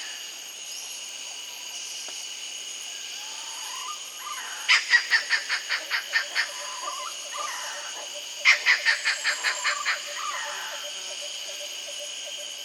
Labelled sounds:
Stork-billed Kingfisher (Pelargopsis capensis)
- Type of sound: call